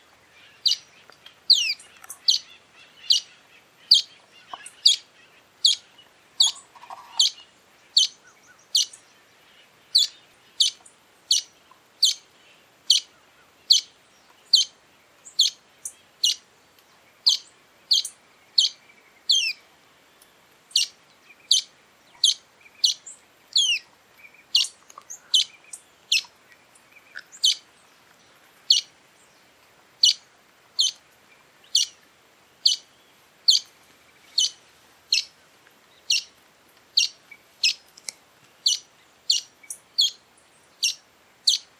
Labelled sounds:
Sooty-fronted Spinetail (Synallaxis frontalis)